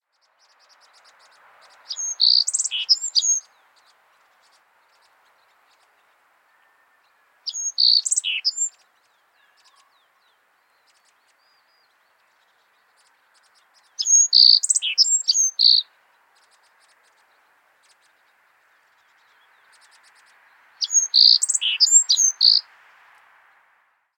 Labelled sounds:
Black-faced Bunting (Emberiza spodocephala)
- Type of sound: song
- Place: Geumgang Seongsanjigu Observatory, Gunsan-si, Jeollabuk-do, South Korea
- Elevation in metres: 10
- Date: 2013-05-04 06:40
- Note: Birds singing close to ground in reeds by lake